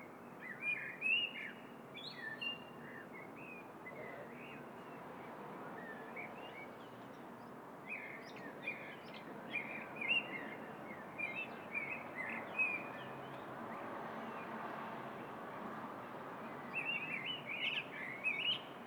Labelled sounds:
Common Blackbird (Turdus merula)
- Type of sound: song